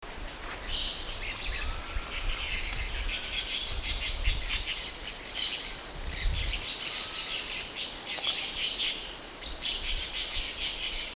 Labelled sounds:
Golden-winged Parakeet (Brotogeris chrysoptera)
- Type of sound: call
- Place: Montagne de Kaw - Belvedere, French Guiana
- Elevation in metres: 50
- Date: 2008-06-14 8:00